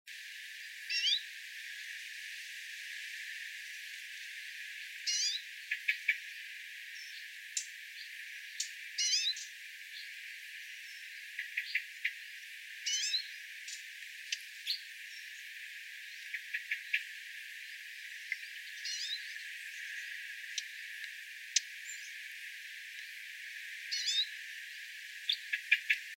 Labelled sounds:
Common Redpoll (Acanthis flammea)
- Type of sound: call
- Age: juvenile
- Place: Gedser, Vesterhave, Falster, Denmark
- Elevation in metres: 8
- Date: 2017-08-10 07:12
- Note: Also a Sylvia in the background calling - presume it is a lesser whitethroat warbler